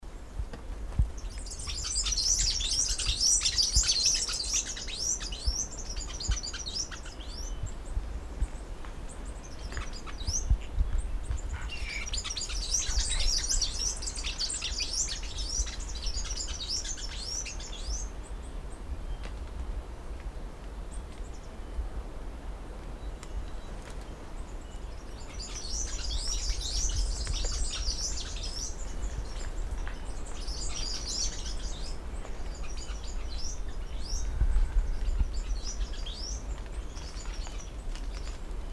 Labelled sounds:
Yellow-green Brushfinch (Atlapetes luteoviridis)
- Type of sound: song
- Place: Cerro Colorado, Comarca Ngobe-Bugle (formerly Chiriqui province). UTM, Panama
- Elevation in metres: 1661
- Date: 2008-04-04
- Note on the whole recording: 4 birds (family group?) moving in cloud forest, below canopy. More than 1 bird singing